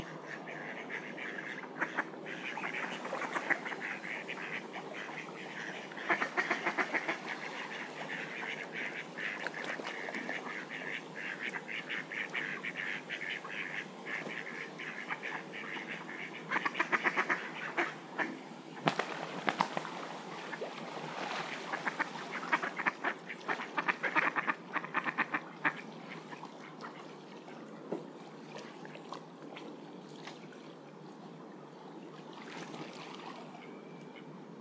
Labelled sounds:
Mallard (Anas platyrhynchos)
- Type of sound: call
- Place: Bobingen / Schwettinger -in Bayern, Germany
- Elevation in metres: 516
- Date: 2022-10-18